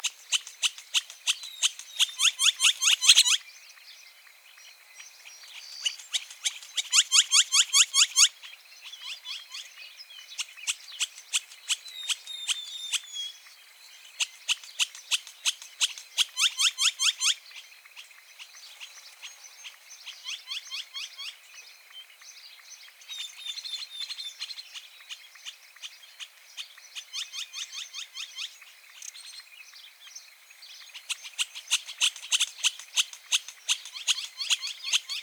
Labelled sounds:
Great-tailed Grackle (Quiscalus mexicanus)
- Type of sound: song
- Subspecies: graysoni
- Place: Privanzas Los Mochis Ahome, Sinaloa, Mexico
- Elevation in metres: 10
- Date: 2020-06-21 07:00